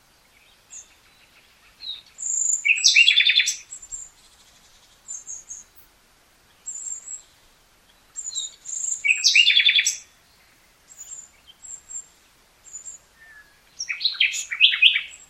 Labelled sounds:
Common Nightingale (Luscinia megarhynchos)
- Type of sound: song